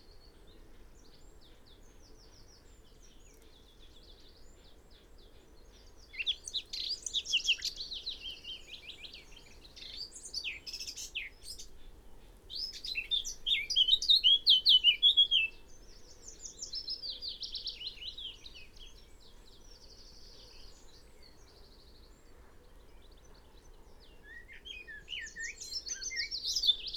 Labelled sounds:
Eurasian Blackcap (Sylvia atricapilla)
- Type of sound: song